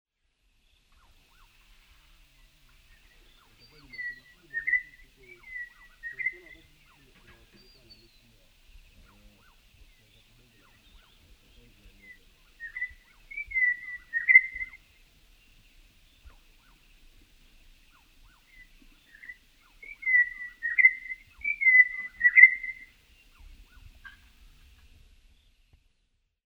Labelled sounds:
White-browed Robin-Chat (Cossypha heuglini)
- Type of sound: song
- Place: Serengeti National Park (Lobo), Mara, Tanzania
- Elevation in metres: 1800
- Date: 2011-11-17 05:47
- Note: Habitat: grassland and open woodland near a kopje